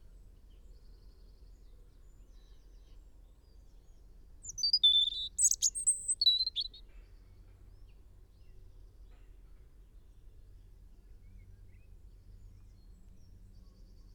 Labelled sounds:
European Robin (Erithacus rubecula)
- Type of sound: song